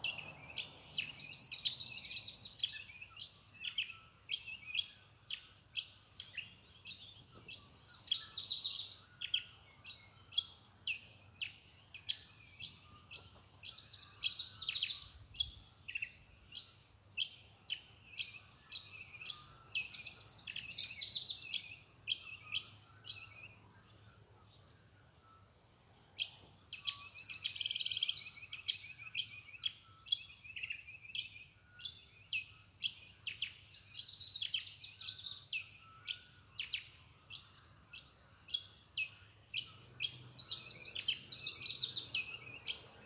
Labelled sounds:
Superb Fairywren (Malurus cyaneus)
- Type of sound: song
- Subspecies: cyanochlamys
- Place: Aspley, Brisbane City, Queensland, Australia
- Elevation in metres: 30
- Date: 2019-09-29 05:07